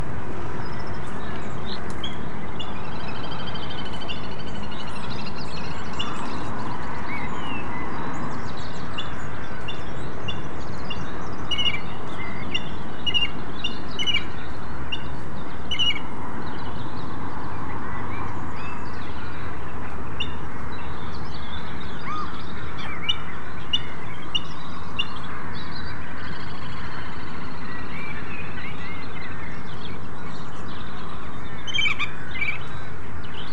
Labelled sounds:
Little Grebe (Tachybaptus ruficollis)
- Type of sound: call
- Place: Cuskinny Marsh, Cobh, Ireland
- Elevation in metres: 0
- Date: 2021-03-16 3:00